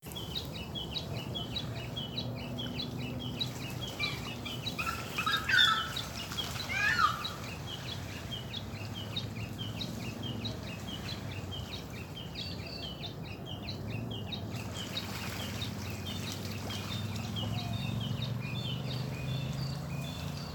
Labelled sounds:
Large-billed Gerygone (Gerygone magnirostris)
- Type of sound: song
- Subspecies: magnirostris
- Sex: male
- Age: adult
- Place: Nightcliff, Darwin Municipality, Northern Territory, Australia
- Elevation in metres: 10
- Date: 2021-07-13 08:07